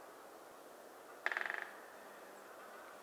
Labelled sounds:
Great Spotted Woodpecker (Dendrocopos major)
- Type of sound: drumming
- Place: Lexmond, Vijfheerenlanden, Zuid-Holland, Netherlands
- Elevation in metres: 0
- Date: 2020-01-19 09:45